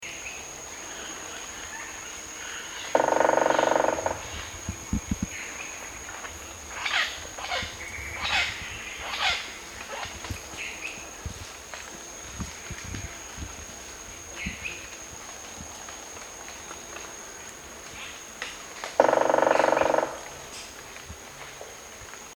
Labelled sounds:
Chestnut Woodpecker (Celeus elegans)
- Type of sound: drumming, flight call
- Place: Amajari, State of Roraima, Brazil
- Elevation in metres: 130
- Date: 2019-01-26 07:30